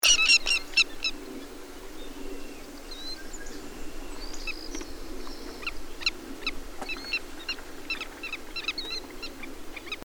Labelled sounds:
Willet (Tringa semipalmata)
- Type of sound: call
- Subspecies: inornata
- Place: 3 km south of Fishing Lake, SK, Canada
- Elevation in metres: 550
- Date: 2013-06-25 16:28
- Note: in flight, harrassing a gull Recorded on a Marantz PMD661